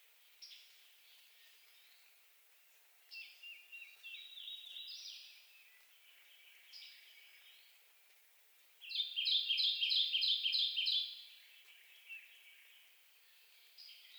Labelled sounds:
Kentucky Warbler (Geothlypis formosa)
- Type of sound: song